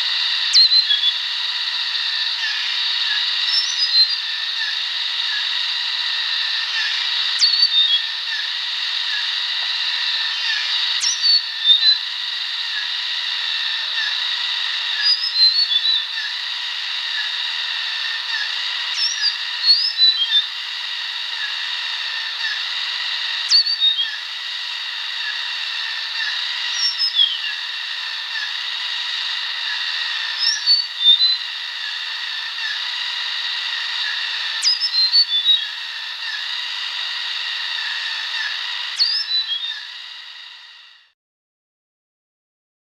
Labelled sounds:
Bornean Blue Flycatcher (Cyornis superbus)
- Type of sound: song